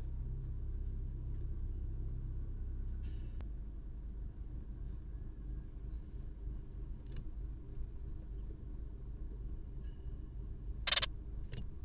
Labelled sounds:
Streak-backed Oriole (Icterus pustulatus)
- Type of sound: call